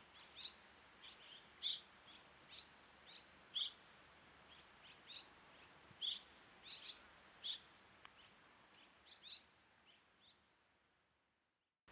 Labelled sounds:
Red-rumped Swallow (Cecropis daurica)